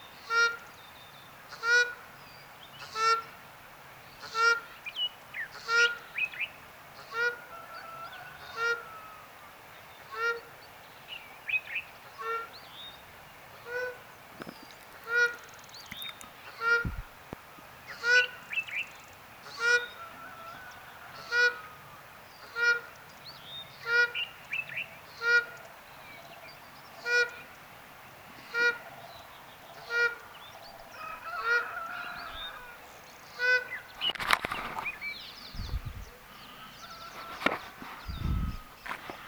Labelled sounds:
South African Shelduck (Tadorna cana)